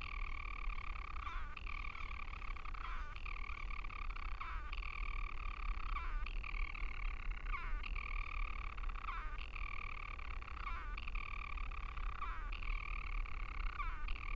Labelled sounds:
European Storm Petrel (Hydrobates pelagicus)
- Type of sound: song